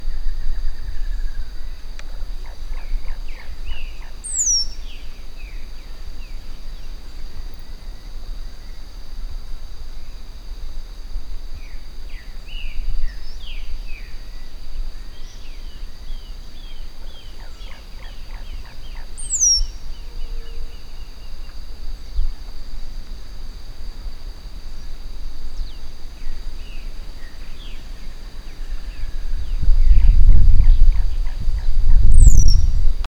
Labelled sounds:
Shiny Cowbird (Molothrus bonariensis)
- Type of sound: song
- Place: Macarani, Bahia, Brazil
- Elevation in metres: 320
- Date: 2016-09-27 10:30